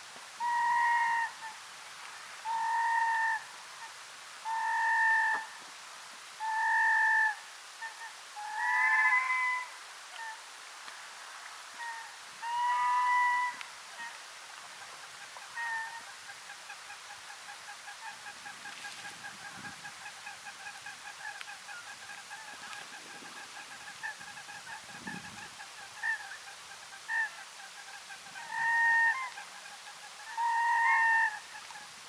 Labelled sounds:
Great Grebe (Podiceps major)
- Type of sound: call